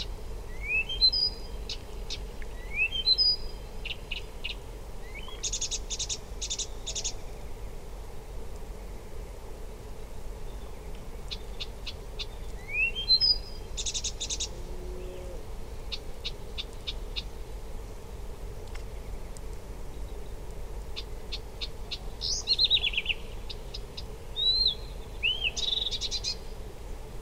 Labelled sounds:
Blyth's Reed Warbler (Acrocephalus dumetorum)